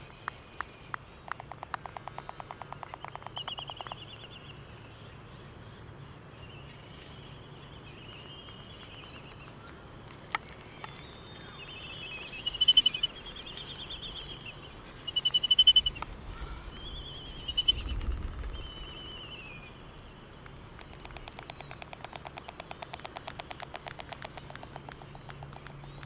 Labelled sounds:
Laysan Albatross (Phoebastria immutabilis)